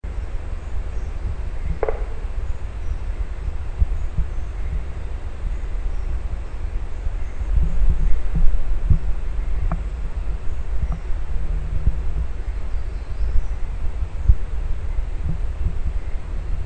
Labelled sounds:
Robust Woodpecker (Campephilus robustus)
- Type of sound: drumming
- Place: Monte Alegre, Telêmaco Borba, Paraná, Brazil
- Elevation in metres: 850
- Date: 2011-07-25 06:30
- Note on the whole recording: FNJV 29585 - Casa da Floresta